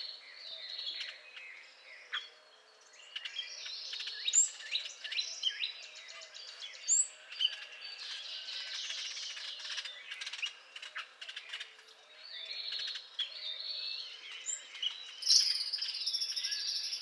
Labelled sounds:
Rufous-backed Thrush (Turdus rufopalliatus)
- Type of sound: call